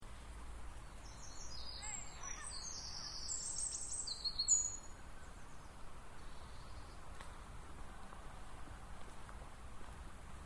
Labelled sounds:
Eurasian Wren (Troglodytes troglodytes)
- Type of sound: song
- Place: Cromvliet, Rijswijk, ZH, Netherlands
- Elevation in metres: -3
- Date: 2009-07-04 9:00